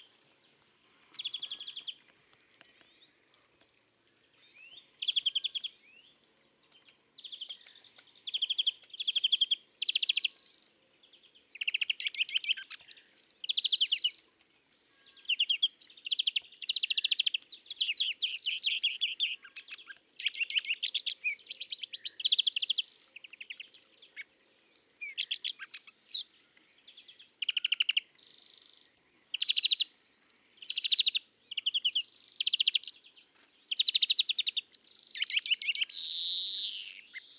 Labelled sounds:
European Greenfinch (Chloris chloris)
- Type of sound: song